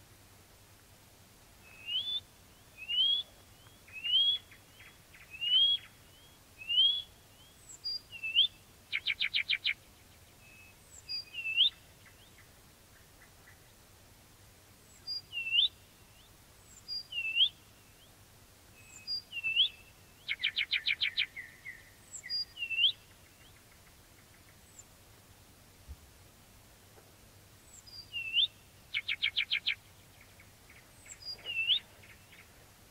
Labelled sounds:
Blyth's Reed Warbler (Acrocephalus dumetorum)